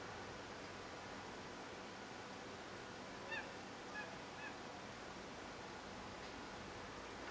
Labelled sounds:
Eurasian Coot (Fulica atra)
- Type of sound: nocturnal flight call
- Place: Valencia city, Comunidad Valenciana, Spain
- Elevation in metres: 10
- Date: 2020-03-28 23:39